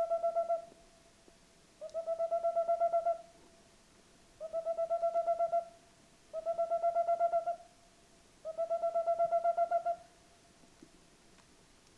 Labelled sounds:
Boreal Owl (Aegolius funereus)
- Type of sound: song